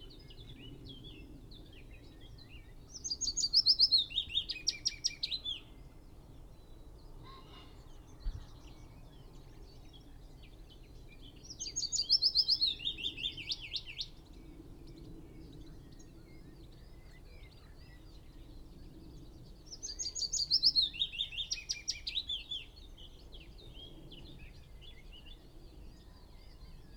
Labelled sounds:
Willow Warbler (Phylloscopus trochilus)
- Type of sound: song